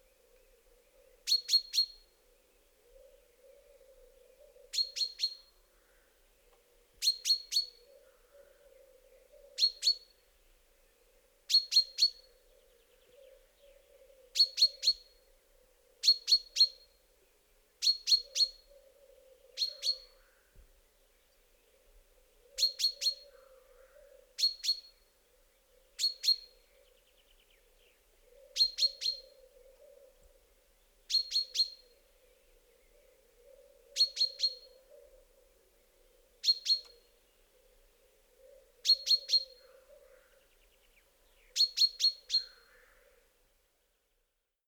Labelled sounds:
Common Chaffinch (Fringilla coelebs)
- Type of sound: call